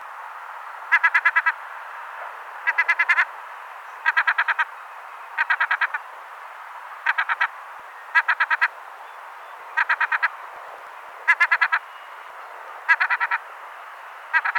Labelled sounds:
European Herring Gull (Larus argentatus)